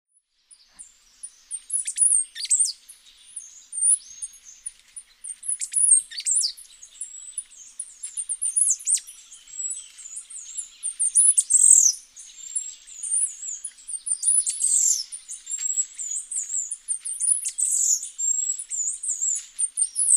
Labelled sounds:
Chestnut-capped Brushfinch (Arremon brunneinucha)
- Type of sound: song
- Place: Unión Reforma, San Marcos, Guatemala
- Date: 2024-02-14 06:00